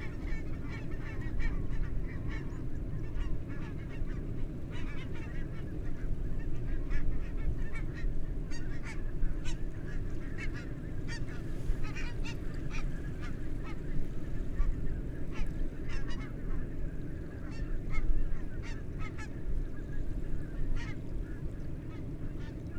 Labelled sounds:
Pink-footed Goose (Anser brachyrhynchus)